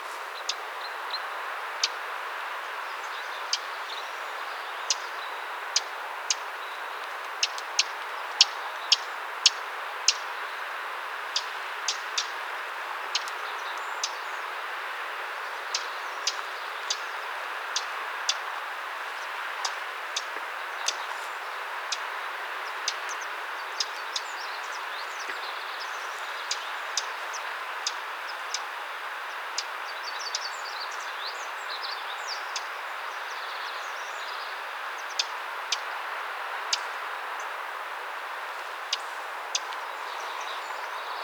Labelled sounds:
Dusky Warbler (Phylloscopus fuscatus)
- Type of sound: call
- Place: Baikal Ringing Station, Tankhoy, Irkutsk, Russian Federation
- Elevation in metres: 440
- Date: 2018-05-18 07:01